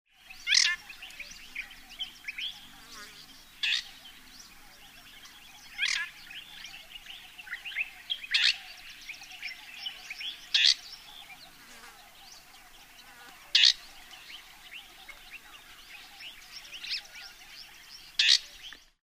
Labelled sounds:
Glossy-backed Drongo (Dicrurus divaricatus)
- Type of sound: song
- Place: Mole National Park, Ghana
- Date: 2022-03-17 06:00